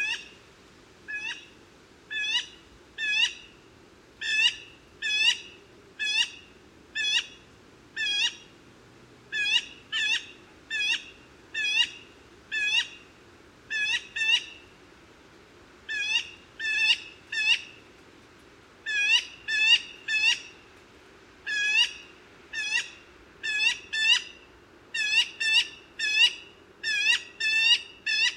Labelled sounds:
Black-billed Magpie (Pica hudsonia)